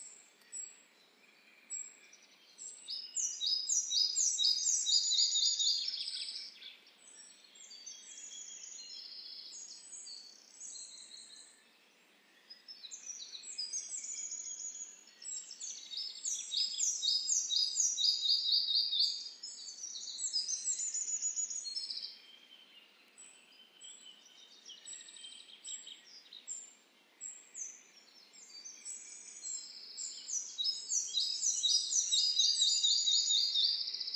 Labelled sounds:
Red-breasted Flycatcher (Ficedula parva)
- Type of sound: song
- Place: Oder-Spree (near Grunow-Dammendorf), Brandenburg, Germany
- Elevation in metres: 80
- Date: 2020-06-01 06:03